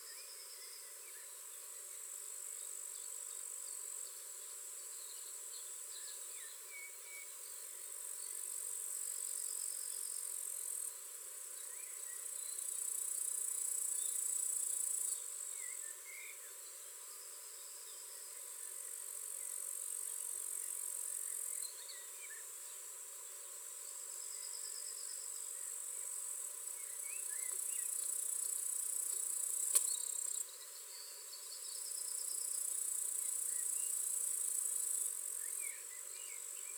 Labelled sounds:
Common Chiffchaff (Phylloscopus collybita)